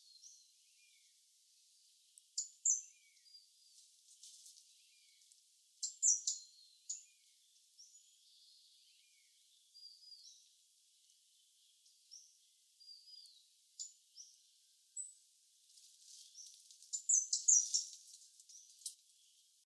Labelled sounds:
White-winged Tanager (Piranga leucoptera)
- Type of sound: song